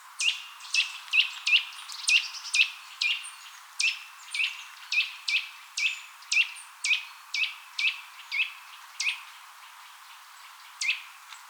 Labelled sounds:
Eurasian Nuthatch (Sitta europaea)
- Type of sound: call
- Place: Erp, Veghel, North Brabant, Netherlands
- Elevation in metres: 20
- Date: 2014-02-03 15:47